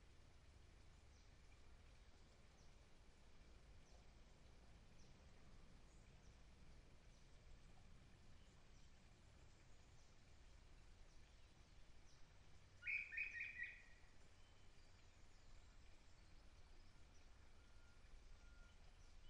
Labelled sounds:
Brown Tinamou (Crypturellus obsoletus)
- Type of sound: song